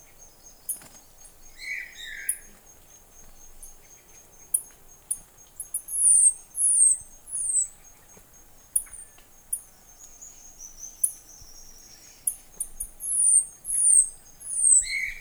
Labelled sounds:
Pectoral Sparrow (Arremon taciturnus)
- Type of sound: song